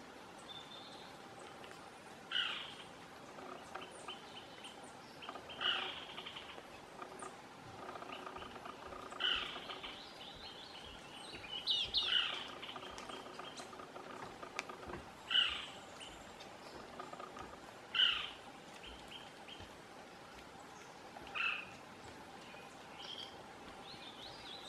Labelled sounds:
Uniform Treehunter (Thripadectes ignobilis)
- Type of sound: song